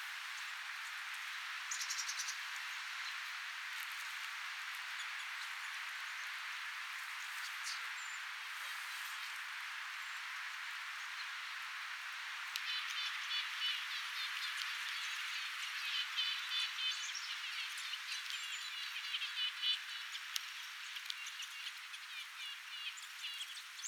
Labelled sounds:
Red Crossbill (Loxia curvirostra)